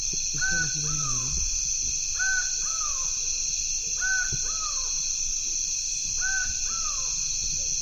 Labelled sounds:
Laughing Falcon (Herpetotheres cachinnans)
- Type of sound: song
- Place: Rancho Isla, Papantla, Veracruz, Mexico
- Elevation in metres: 180
- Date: 2017-01-21 19:30